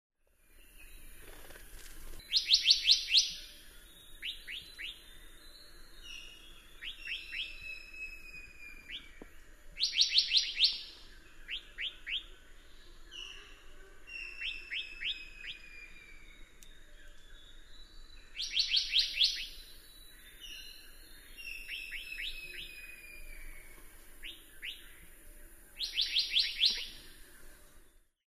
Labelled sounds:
Fraser's Rufous Thrush (Stizorhina fraseri)
- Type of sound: call
- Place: Budongo Eco lodge, Uganda
- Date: 2022-06-18 08:00